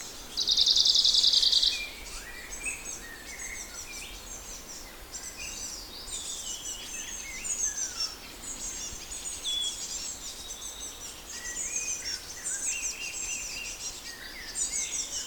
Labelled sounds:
Wood Warbler (Phylloscopus sibilatrix)
- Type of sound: aberrant, song
- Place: Kalmthout, Antwerpen, Vlaanderen, Belgium
- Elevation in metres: 40
- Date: 2018-05-20 00:00
- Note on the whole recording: Song of a wood warbler which sounds very similar to bonelli's in my opinion